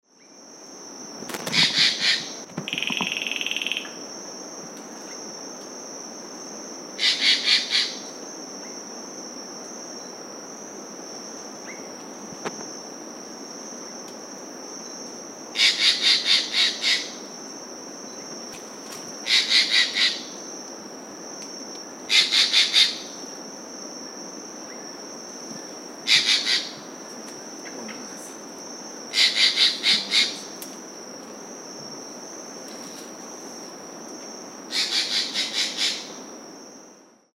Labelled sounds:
Inca Jay (Cyanocorax yncas)
- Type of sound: call, song
- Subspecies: yncas
- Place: Parque Nacional Podocarpus, Bombuscaro, Zamora Chinchipe, Ecuador
- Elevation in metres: 1000
- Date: 2014-08-09 08:00